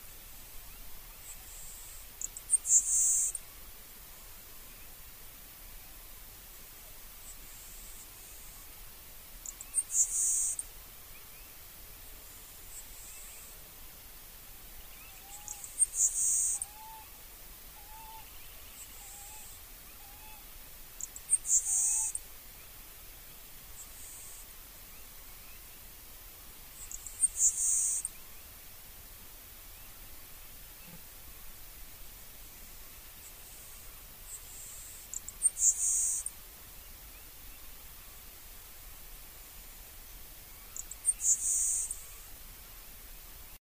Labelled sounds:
LeConte's Sparrow (Ammospiza leconteii)
- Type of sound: song